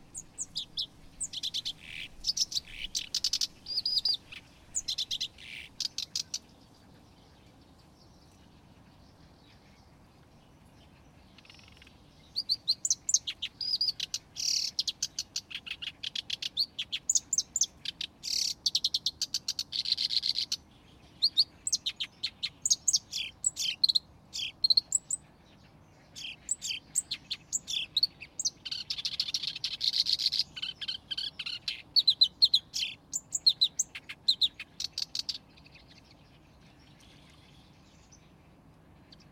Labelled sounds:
Black-browed Reed Warbler (Acrocephalus bistrigiceps)
- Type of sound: song